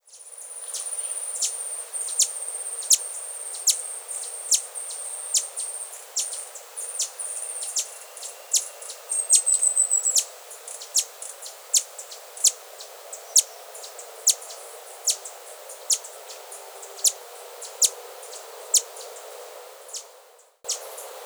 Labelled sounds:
Black-throated Mango (Anthracothorax nigricollis)
- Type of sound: call
- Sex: female
- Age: adult
- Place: Parque Estadual Lago Azul, Campo Mourão, Paraná, Brazil
- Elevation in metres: 650
- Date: 2023-02-23 09:00